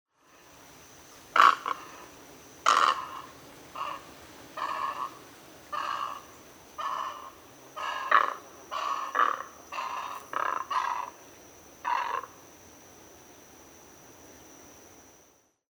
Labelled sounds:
Great Egret (Ardea alba)
- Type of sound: flight call
- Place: Gumbo Limbo Trail, Everglades National Park, Florida, United States
- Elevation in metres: 0
- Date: 2014-02-06 11:17
- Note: pair of Great Egrets took flight that were disturbed by me